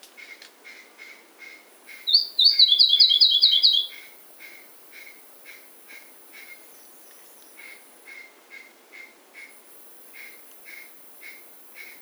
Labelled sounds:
White-spectacled Warbler (Phylloscopus intermedius)